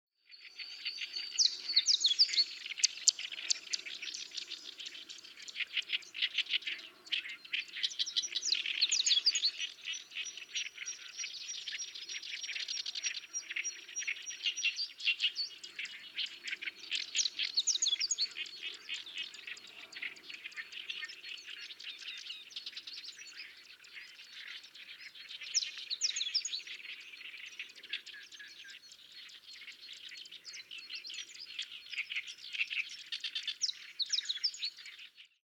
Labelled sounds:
Japanese Reed Bunting (Emberiza yessoensis)
- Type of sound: song
- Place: Ukishima reedbeds, Ibaraki Prefecture, Japan
- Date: 2015-05-16 16:00